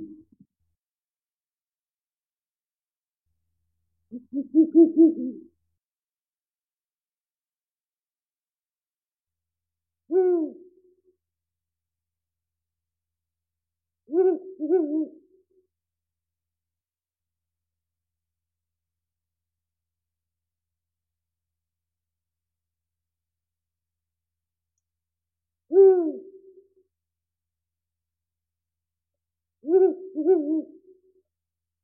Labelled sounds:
Ural Owl (Strix uralensis)
- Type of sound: call